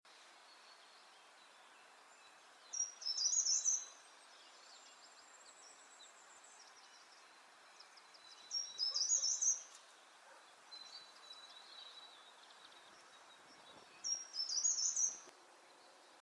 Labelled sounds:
Short-toed Treecreeper (Certhia brachydactyla)
- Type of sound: song
- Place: Praia Fluvial de Adaufe, Braga, Portugal
- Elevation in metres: 30
- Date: 2019-03-12 11:43